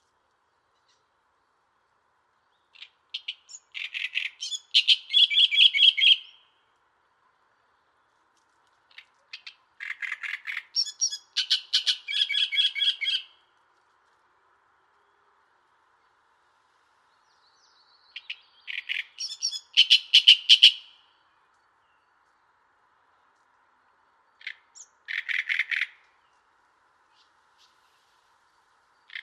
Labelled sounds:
Great Reed Warbler (Acrocephalus arundinaceus)
- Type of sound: song